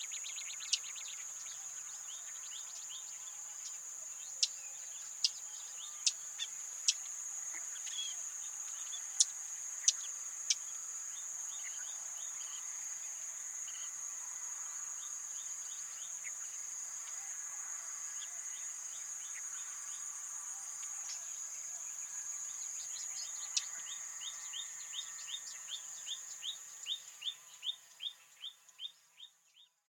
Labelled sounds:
Dusky Warbler (Phylloscopus fuscatus)
- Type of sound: call